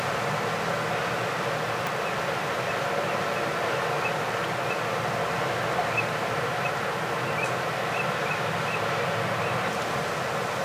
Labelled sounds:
Eurasian Teal (Anas crecca)
- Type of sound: nocturnal flight call
- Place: Montpellier, Hérault, Occitanie, France
- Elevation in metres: 40
- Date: 2023-03-16 19:32